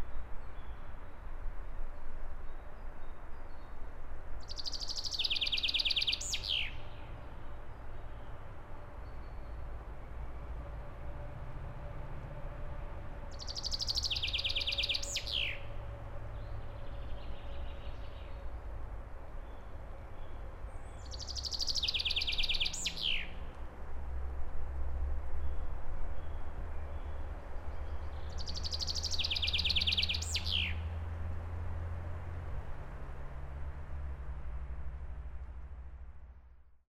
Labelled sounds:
Common Chaffinch (Fringilla coelebs)
- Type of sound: song